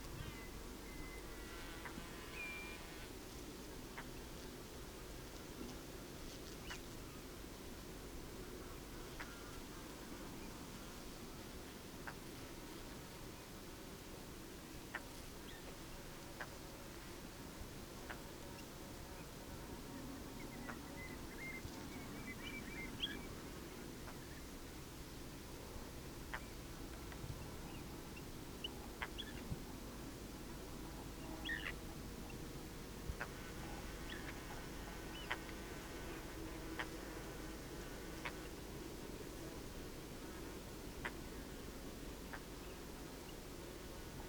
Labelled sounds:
Willow Ptarmigan (Lagopus lagopus)